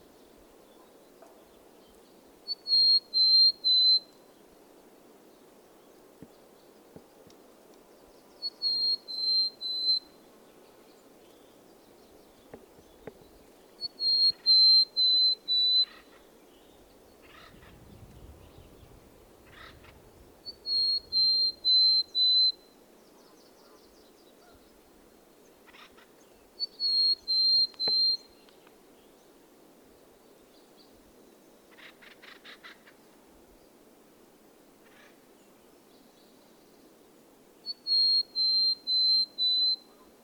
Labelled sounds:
Mountain Chickadee (Poecile gambeli)
- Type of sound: song